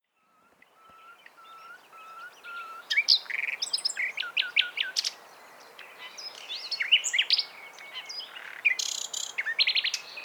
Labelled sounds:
Common Nightingale (Luscinia megarhynchos)
- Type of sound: song
- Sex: male
- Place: Vinon-sur-Verdon, Var, Provence-Alpes-Côte d'Azur [Localisation communale], France
- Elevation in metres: 280
- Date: 2020-04-23 10:30